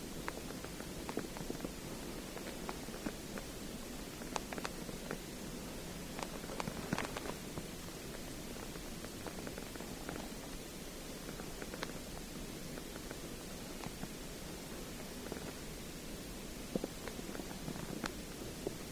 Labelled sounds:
Ural Owl (Strix uralensis)
- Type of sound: song